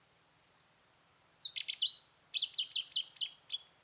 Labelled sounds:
Cetti's Warbler (Cettia cetti)
- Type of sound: call
- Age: adult
- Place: Saintes-Maries-de-la-Mer, Bouches-du-Rhône, Provence-Alpes-Côte d'Azur, France
- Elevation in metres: 0
- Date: 2020-10-01 18:25